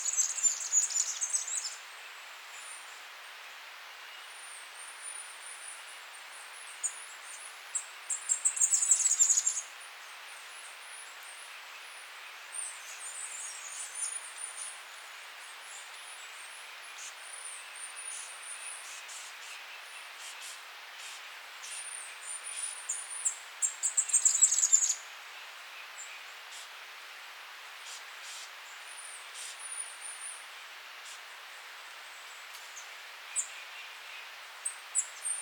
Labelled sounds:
Chestnut-capped Brushfinch (Arremon brunneinucha)
- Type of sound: song
- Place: Guango Lodge, Napo, Ecuador
- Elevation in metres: 2700
- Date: 2019-11-03 00:00
- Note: Noice remaining after high-pass filter is the river on the background